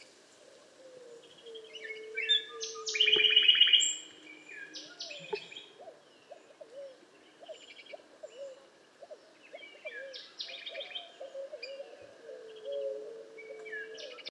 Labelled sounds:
Red-billed Pigeon (Patagioenas flavirostris)
- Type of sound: song